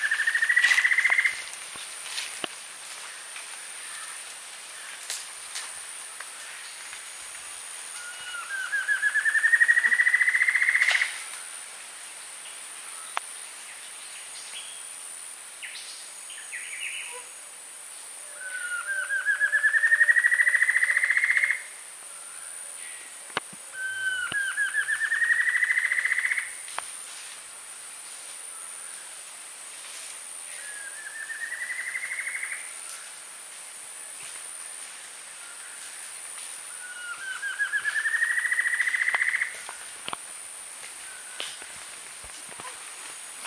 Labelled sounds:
Common Paradise Kingfisher (Tanysiptera galatea)
- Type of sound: song